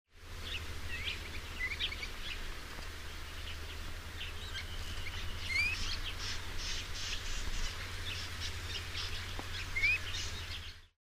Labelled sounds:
Hooded Robin (Melanodryas cucullata)
- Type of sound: call
- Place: Old Calder Highway, Hattah, Victoria, Australia
- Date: 2023-10-20 09:00
- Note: Call of female